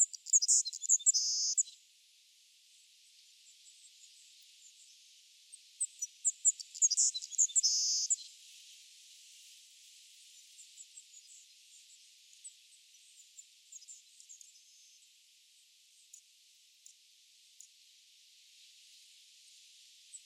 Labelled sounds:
Savannah Sparrow (Passerculus sandwichensis)